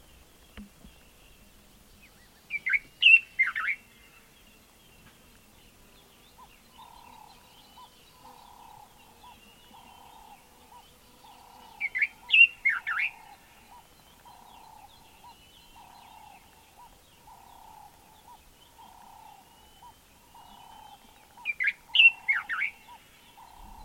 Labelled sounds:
African Red-eyed Bulbul (Pycnonotus nigricans)
- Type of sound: call
- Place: Cradock, Stormberg District, Eastern Cape, South Africa
- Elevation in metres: 1100
- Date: 2015-10-24 08:00
- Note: Bird seen calling from an Acacia Karoo tree on a steep slope in the Karoo